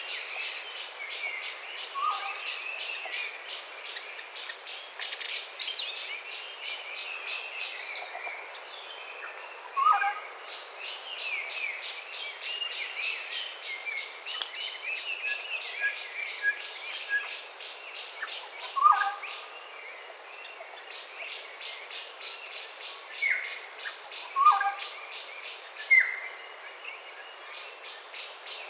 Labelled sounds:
Black-headed Oriole (Oriolus larvatus)
- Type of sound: song
- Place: Arabuko-Sokoke Forest, Kenya
- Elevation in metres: 60
- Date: 2022-04-21 09:00
- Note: 4 strophes of song at around 1.0 kHz, Sunbird singing at high frequency in this recording should be Amani Sunbird, which was observed during the recording